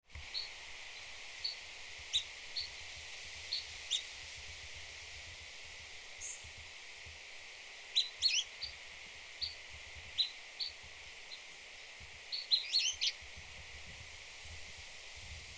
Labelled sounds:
Hammond's Flycatcher (Empidonax hammondii)
- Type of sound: call
- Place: Parque Nacional Montecristo, El Salvador
- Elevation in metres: 1900
- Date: 2014-11-05 07:00
- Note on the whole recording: Calls from a bird, apparently one of genus Empidonax, maybe Empidonax hammondii (Hammons's Flycatcher)